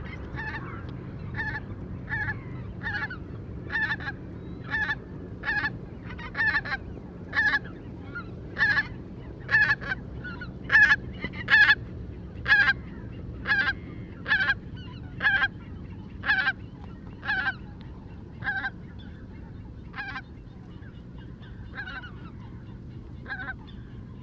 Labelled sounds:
Greater White-fronted Goose (Anser albifrons)
- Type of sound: flight call
- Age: juvenile
- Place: Arrondissement Diksmuide (near Diksmuide), West-Vlaanderen, Vlaams Gewest, Belgium
- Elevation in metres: 0
- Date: 2023-01-19 15:00
- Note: Two juv. in flight . Not edited